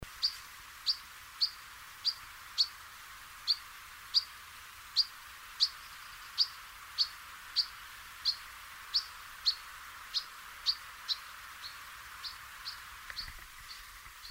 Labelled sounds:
European Pied Flycatcher (Ficedula hypoleuca)
- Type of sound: call
- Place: Parque da paz (near Almada), Almada, Setúbal, Portugal
- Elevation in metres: 10
- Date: 2015-10-01 11:00